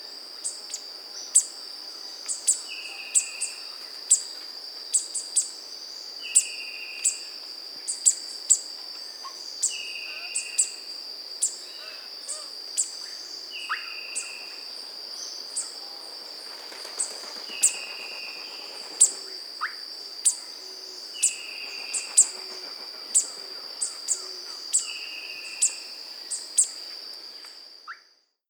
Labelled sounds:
Purple Honeycreeper (Cyanerpes caeruleus)
- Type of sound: call
- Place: Reserva Natural La Isla Escondida, Orito, Putumayo, Colombia
- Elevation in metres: 850
- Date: 2018-12-31 06:30